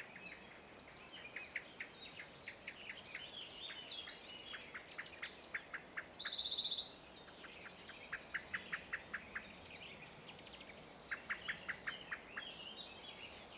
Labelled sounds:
Western Bonelli's Warbler (Phylloscopus bonelli)
- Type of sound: song